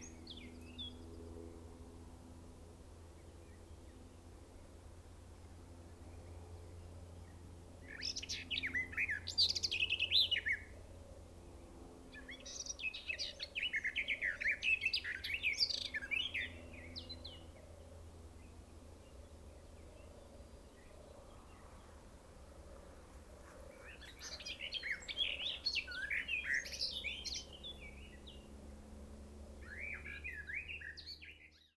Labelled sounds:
Garden Warbler (Sylvia borin)
- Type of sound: song